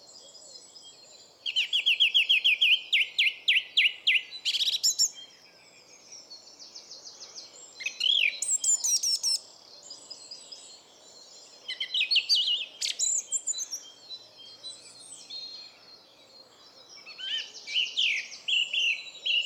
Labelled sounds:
Song Thrush (Turdus philomelos)
- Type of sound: song